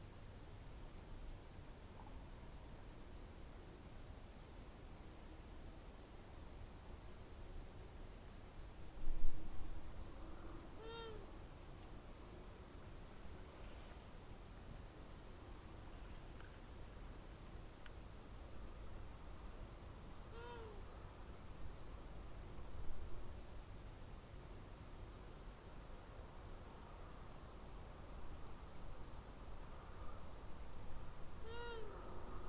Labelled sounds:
Long-eared Owl (Asio otus)
- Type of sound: song